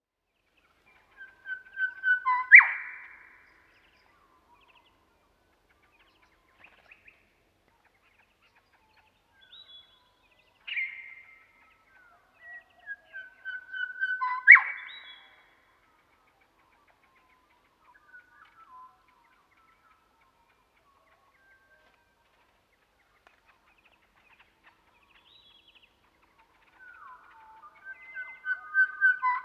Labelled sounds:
Grey Shrikethrush (Colluricincla harmonica)
- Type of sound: song
- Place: Mount Moffatt, Maranoa Regional, Queensland, Australia
- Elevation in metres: 650
- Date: 2018-08-22 07:00